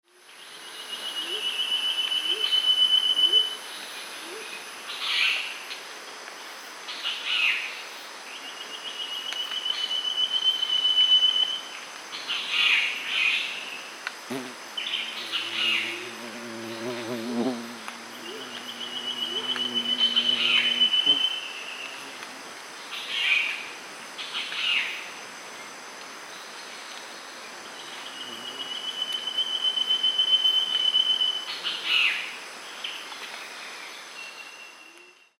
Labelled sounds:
Ochre-collared Monarch (Arses insularis)
- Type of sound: song
- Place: Binai River, West Sepik Province, Papua New Guinea
- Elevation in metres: 525
- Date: 2010-02-21 12:10